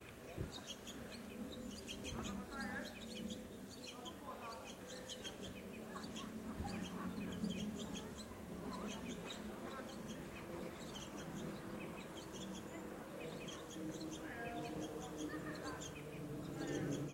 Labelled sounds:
Red Crossbill (Loxia curvirostra)
- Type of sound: begging call, call
- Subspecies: balearica
- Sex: male
- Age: juvenile
- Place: Llevant (near Manacor), Illes Balears, Illes Balears, Spain
- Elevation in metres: 30
- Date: 2016-03-22 13:00
- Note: Noise removal w/ Audacity. Adult feeding a young